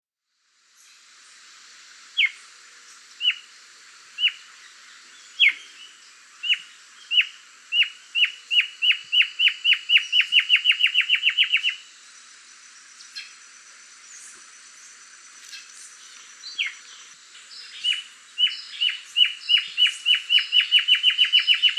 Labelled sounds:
Black-striped Sparrow (Arremonops conirostris)
- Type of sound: song
- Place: Esquinas lodge, Piedras Blancas NP, Puntarenas, Costa Rica
- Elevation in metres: 100
- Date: 2010-03-21 15:00